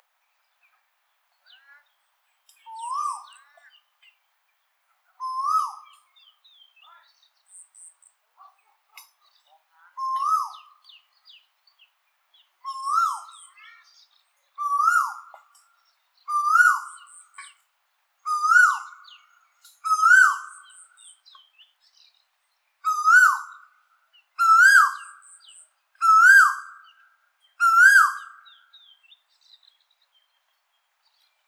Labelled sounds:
Asian Koel (Eudynamys scolopaceus)
- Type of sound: song
- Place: Rak Thale, Bangkok Side, Thailand
- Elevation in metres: 0
- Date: 2024-01-19 17:48